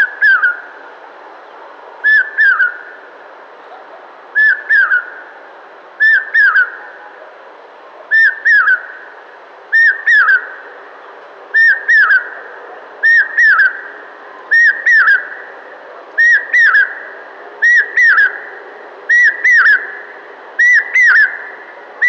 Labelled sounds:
Common Hawk-Cuckoo (Hierococcyx varius)
- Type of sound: song